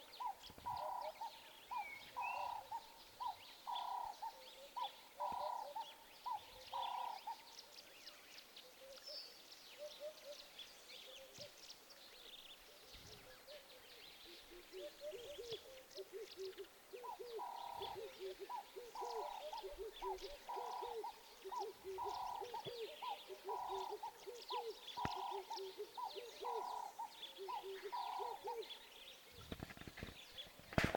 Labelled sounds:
Ring-necked Dove (Streptopelia capicola)
- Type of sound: call